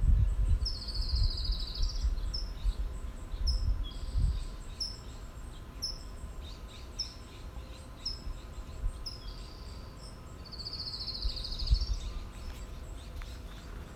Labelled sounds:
Orange-crowned Warbler (Leiothlypis celata)
- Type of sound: song
- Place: Los Angeles, Los Angeles County, California, United States
- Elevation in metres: 180
- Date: 2023-06-10 16:00